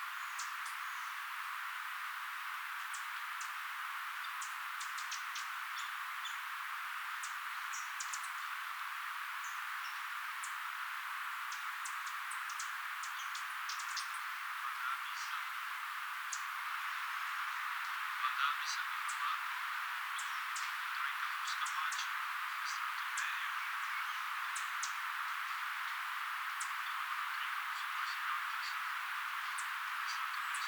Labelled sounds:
Ashy-throated Bush Tanager (Chlorospingus canigularis)
- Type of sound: song